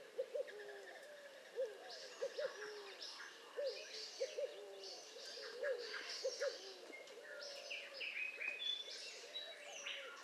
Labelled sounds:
Red-billed Pigeon (Patagioenas flavirostris)
- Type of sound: song